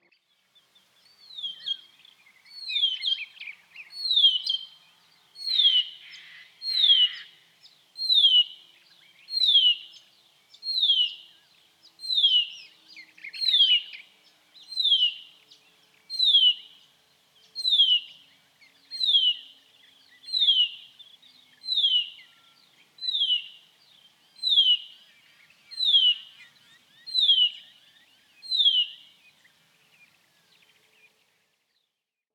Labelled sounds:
Horsfield's Bronze Cuckoo (Chrysococcyx basalis)
- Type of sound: song
- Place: Tibooburra, New South Wales, Australia
- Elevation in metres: 190
- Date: 2016-09-06 08:00